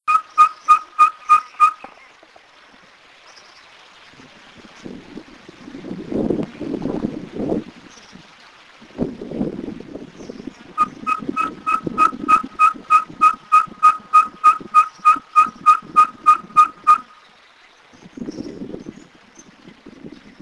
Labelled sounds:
Ferruginous Pygmy Owl (Glaucidium brasilianum)
- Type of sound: song
- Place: Llanos - Hato El Frio, Venezuela
- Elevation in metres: 90
- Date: 1999-05-15 00:00